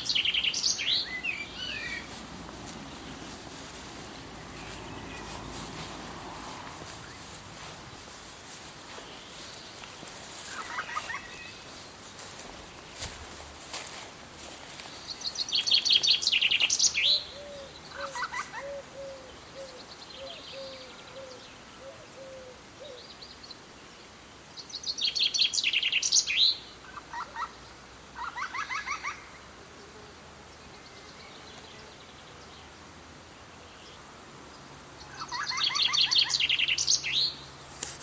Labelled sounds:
European Green Woodpecker (Picus viridis)